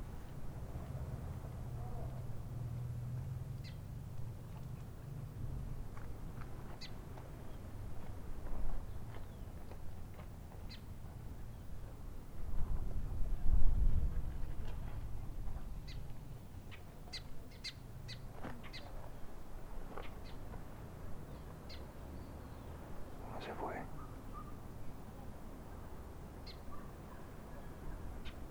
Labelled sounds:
Greyish Baywing (Agelaioides badius)
- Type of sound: alarm call